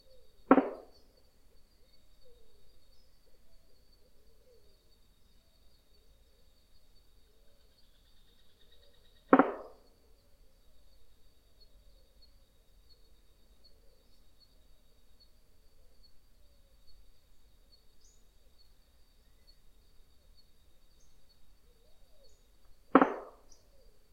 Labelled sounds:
Robust Woodpecker (Campephilus robustus)
- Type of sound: drumming
- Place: Botucatu, São Paulo, Brazil
- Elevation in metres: 850
- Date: 2018-07-23 09:00